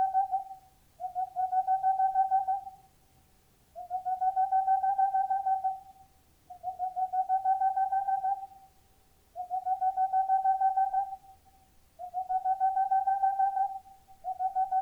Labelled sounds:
Boreal Owl (Aegolius funereus)
- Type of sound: song